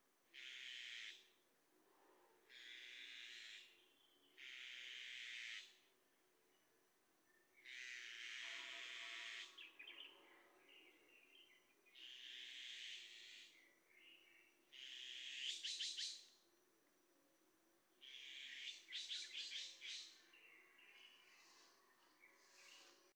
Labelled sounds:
Azure-winged Magpie (Cyanopica cyanus)